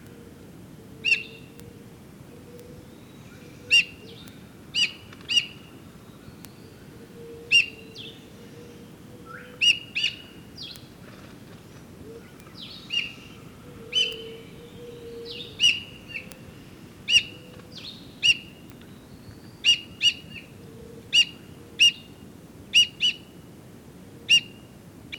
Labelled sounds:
Plumbeous-backed Thrush (Turdus reevei)
- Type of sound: call